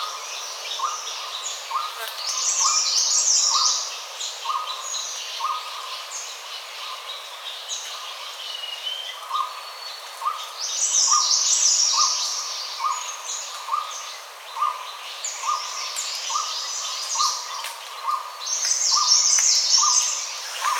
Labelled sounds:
Davison's Leaf Warbler (Phylloscopus intensior)
- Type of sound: song